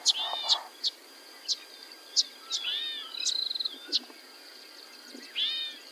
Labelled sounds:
Long-tailed Widowbird (Euplectes progne)
- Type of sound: call
- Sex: male
- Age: adult
- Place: JB Marks Local Municipality (near Buffelsvallei), Southern DC, North West, South Africa
- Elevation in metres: 1500
- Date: 2021-01-03 06:30
- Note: Calling in display flight over open tall grass